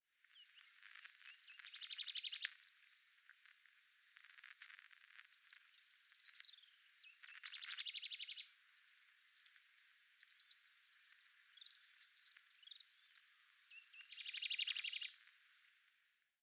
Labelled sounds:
Cinnamon Bracken Warbler (Bradypterus cinnamomeus)
- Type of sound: song
- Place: Aberdare National Park Mutubio Gate, Nyeri County, Kenya
- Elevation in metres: 3200
- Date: 2019-02-16 16:30